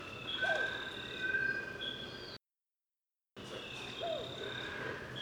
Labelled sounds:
Collared Scops Owl (Otus lettia)
- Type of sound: call
- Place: Nuannuan, Taiwan
- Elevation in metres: 120
- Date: 2020-03-23 04:00
- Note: The sound with a single note is from Collared Scops Owl, while the one with two notes is from Mountain Scops Owl